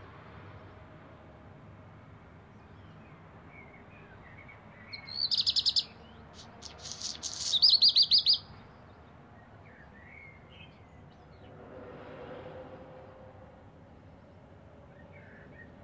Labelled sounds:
Black Redstart (Phoenicurus ochruros)
- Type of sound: song